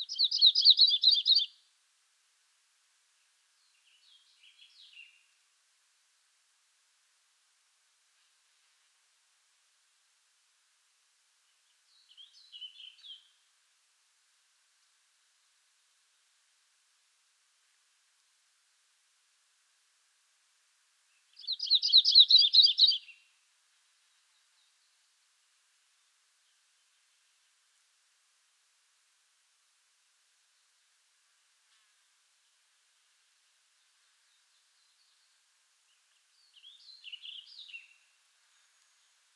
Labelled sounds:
Audubon's Warbler (Setophaga auduboni)
- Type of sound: song